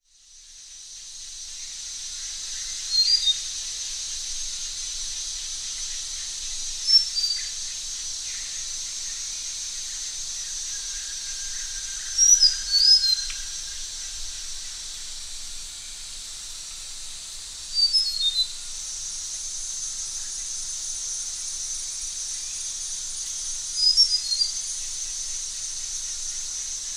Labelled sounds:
Bornean Blue Flycatcher (Cyornis superbus)
- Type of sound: song
- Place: Danum Valley, Sabah, Borneo, Malaysia
- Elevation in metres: 300